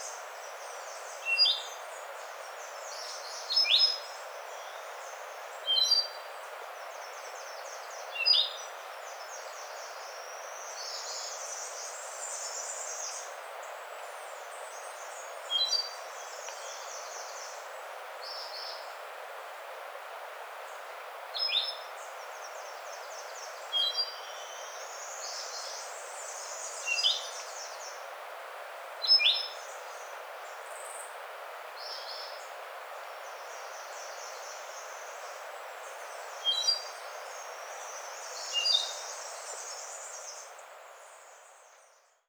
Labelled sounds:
Andean Solitaire (Myadestes ralloides)
- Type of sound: song
- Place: Mindo Cordillera San Lorenzo, Ecuador
- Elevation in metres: 1500
- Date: 2023-03-26 09:00